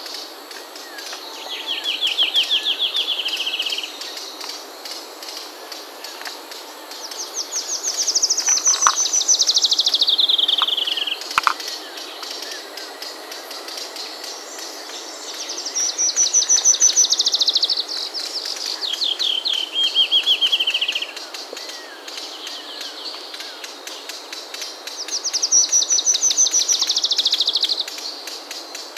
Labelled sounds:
Stripe-throated Jery (Neomixis striatigula)
- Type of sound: song